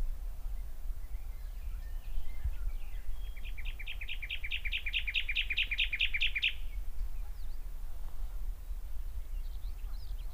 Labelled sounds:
Bangwa Forest Warbler (Bradypterus bangwaensis)
- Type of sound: song